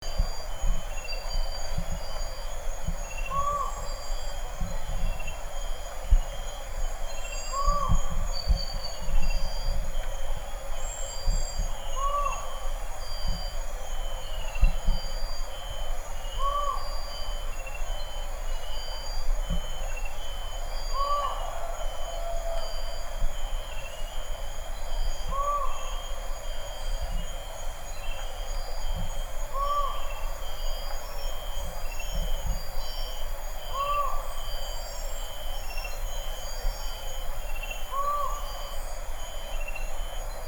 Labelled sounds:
Collared Forest Falcon (Micrastur semitorquatus)
- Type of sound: call
- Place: Ramal Icuriã, Assis Brasil, Acre, Brazil
- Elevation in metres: 320
- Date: 2013-06-26 06:00